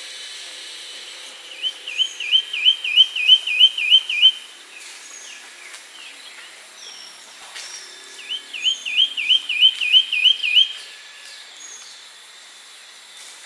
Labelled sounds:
Lemon-chested Greenlet (Hylophilus thoracicus)
- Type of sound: song